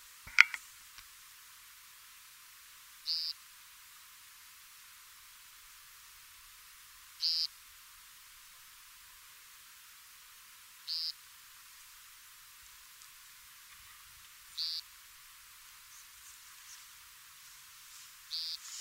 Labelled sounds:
American Woodcock (Scolopax minor)